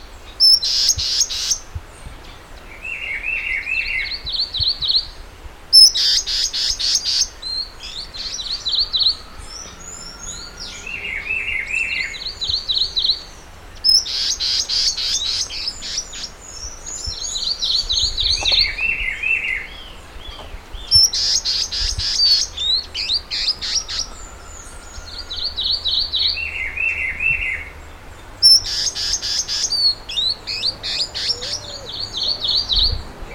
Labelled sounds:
Rufous-tailed Antbird (Drymophila genei)
- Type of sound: song
- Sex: male
- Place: Campos do Jordão, São Paulo, Brazil
- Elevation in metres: 1400
- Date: 2016-12-31 07:00